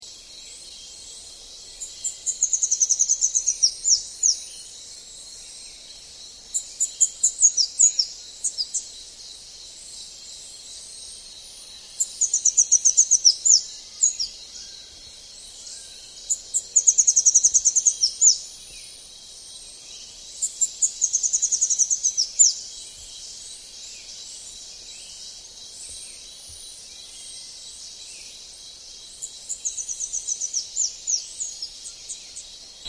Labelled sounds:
Guira Tanager (Hemithraupis guira)
- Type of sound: song
- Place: Serranía Bala, Pilón Lajas Biosphere Reserve, Beni, Bolivia
- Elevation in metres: 350
- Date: 1996-10-11 6:12